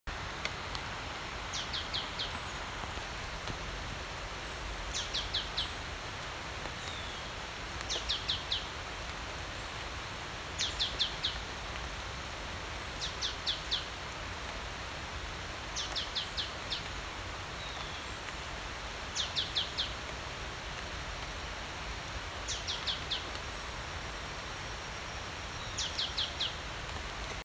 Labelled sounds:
Choco Tapaculo (Scytalopus chocoensis)
- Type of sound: call
- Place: Carchi Province, Ecuador
- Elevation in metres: 950
- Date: 2017-10-13 06:24
- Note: Along a river on the eastern border of the Awá reserve in rather mature forest